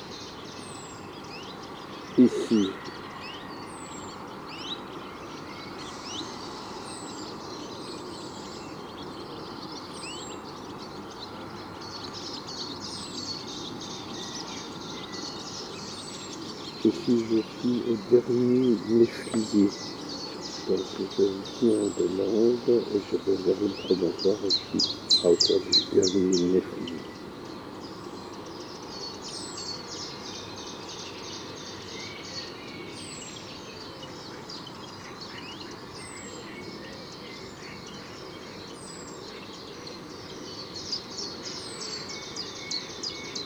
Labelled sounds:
Eurasian Wren (Troglodytes troglodytes)
- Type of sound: song
- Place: Comines-Warneton, Ploegsteert, RNOP, Hainaut, Wallonie, Belgium
- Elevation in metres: 20
- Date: 2023-04-16 08:15